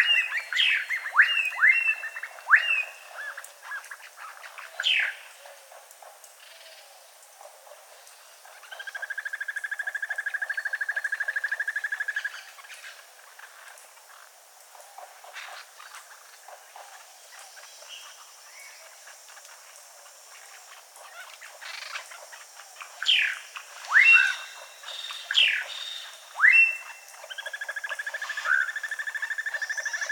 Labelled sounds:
White-necked Puffbird (Notharchus hyperrhynchus)
- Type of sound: song